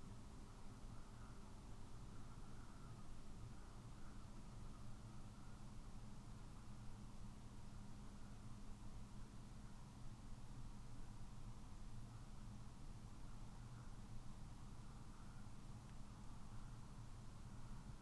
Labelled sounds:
Tawny Owl (Strix aluco)
- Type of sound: call